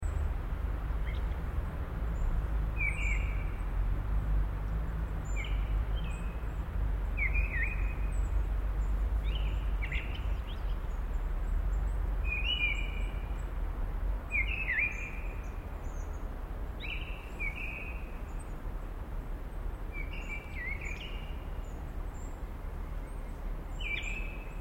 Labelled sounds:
Mistle Thrush (Turdus viscivorus)
- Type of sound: song
- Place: Saint-Martin-d'Uriage, Isère, Auvergne-Rhône-Alpes, France
- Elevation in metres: 1200
- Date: 2020-01-25 10:30